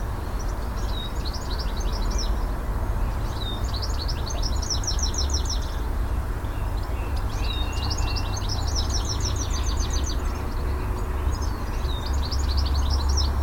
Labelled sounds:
European Goldfinch (Carduelis carduelis)
- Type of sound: song
- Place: Home, Highland Council, Scotland, United Kingdom
- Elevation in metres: 70
- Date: 2020-06-18 13:00